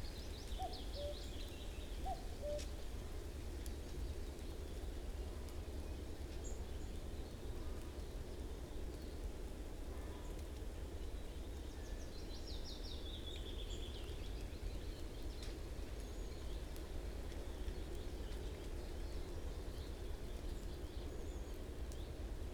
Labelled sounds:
Common Cuckoo (Cuculus canorus)
- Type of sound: song